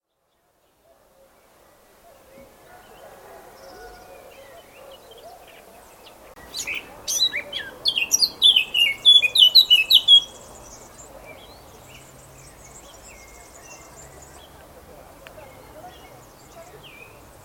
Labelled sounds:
Eurasian Blackcap (Sylvia atricapilla)
- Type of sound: song
- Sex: male
- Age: adult
- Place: Palazzolo sull'Oglio, Provincia di Brescia, Lombardia, Italy
- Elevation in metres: 170
- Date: 2021-04-24 19:36